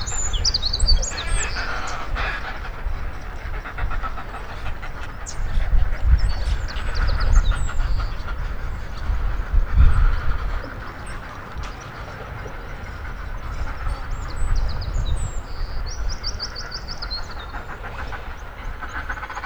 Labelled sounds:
Eurasian Wren (Troglodytes troglodytes)
- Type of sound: song